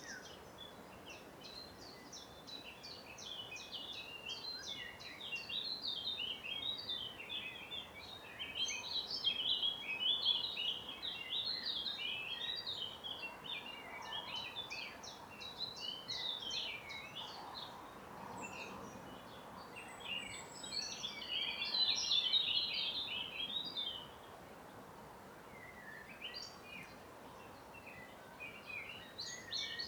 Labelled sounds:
Eurasian Blackcap (Sylvia atricapilla)